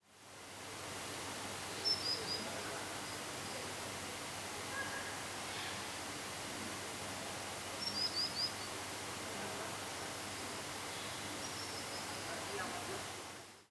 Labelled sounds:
Common Sandpiper (Actitis hypoleucos)
- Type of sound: flight call, nocturnal flight call
- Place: Urbanização Mato Santo Espírito, Tavira, Faro, Portugal
- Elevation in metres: 30
- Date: 2021-09-15 02:10